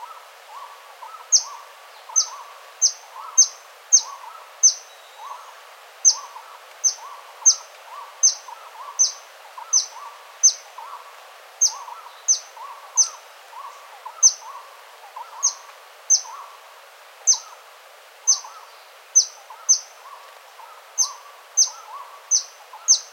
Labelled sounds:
Yellow-bellied Fantail (Chelidorhynx hypoxanthus)
- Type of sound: call